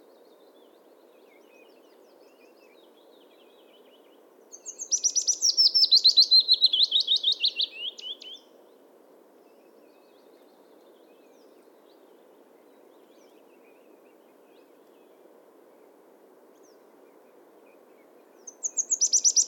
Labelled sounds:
Willow Warbler (Phylloscopus trochilus)
- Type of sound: song